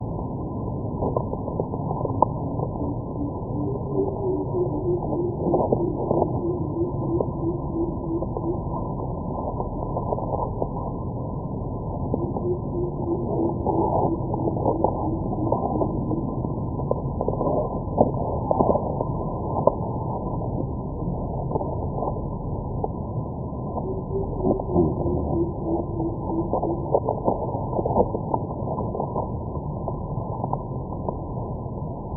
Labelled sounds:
Greater Coucal (Centropus sinensis)
- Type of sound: song
- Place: Lao Cai, Vietnam
- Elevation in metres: 160
- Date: 2009-04-09 06:00